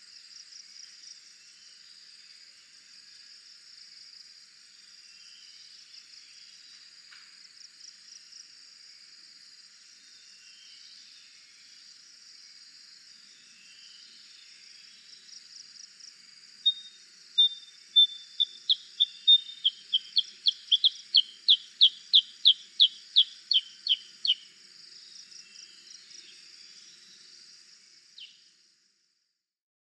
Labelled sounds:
Black-headed Bulbul (Brachypodius melanocephalos)
- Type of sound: song